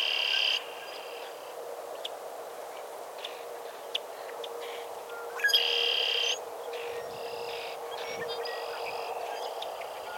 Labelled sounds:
Red-winged Blackbird (Agelaius phoeniceus)
- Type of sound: song